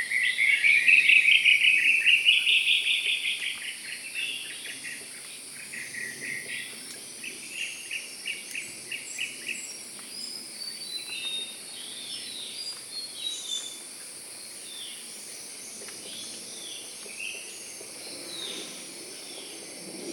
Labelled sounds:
Square-tailed Drongo-Cuckoo (Surniculus lugubris)